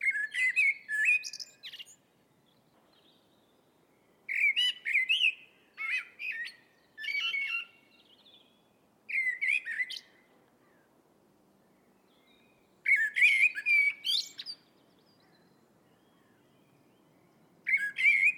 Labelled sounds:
Common Blackbird (Turdus merula)
- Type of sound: song